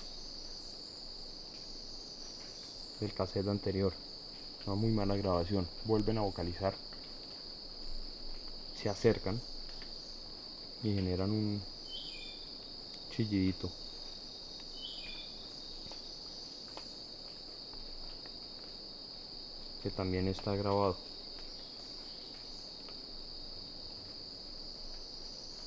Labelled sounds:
Gorgeted Wood Quail (Odontophorus strophium)
- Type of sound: song